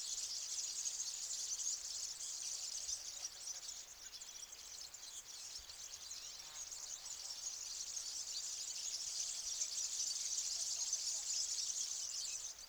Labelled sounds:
European Serin (Serinus serinus)
- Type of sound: song